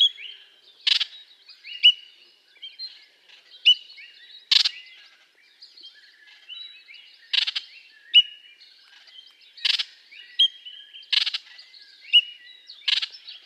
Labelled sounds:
Streak-backed Oriole (Icterus pustulatus)
- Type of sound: dawn song